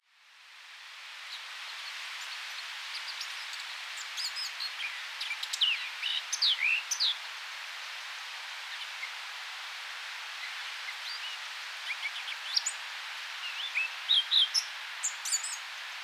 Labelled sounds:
Eurasian Blackcap (Sylvia atricapilla)
- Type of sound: song
- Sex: male
- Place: Tychy, Tychy, śląskie, Poland
- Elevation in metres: 260
- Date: 2019-05-15 17:08
- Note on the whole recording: City park, singing in the rain in the bushes and small trees, sometimes resembling Song Thrush, high pass filter 2000 Hz, ZOOM H1n